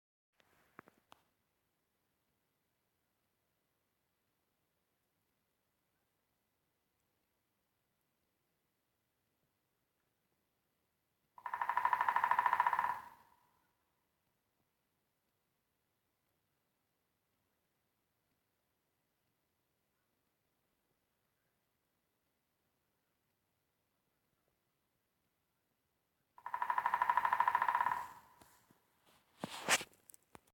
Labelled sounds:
Pileated Woodpecker (Dryocopus pileatus)
- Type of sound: drumming
- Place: Improvement District No. 9, Division No. 15, Alberta, Canada
- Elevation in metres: 2400
- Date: 2015-10-24 04:30
- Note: Starts at 10 seconds through 30 seconds - while hiking near the ski area, loud drumming heard with reverberation. we tracked the pileated down to about 15 meters and recorded this at close range on Samsung Note 3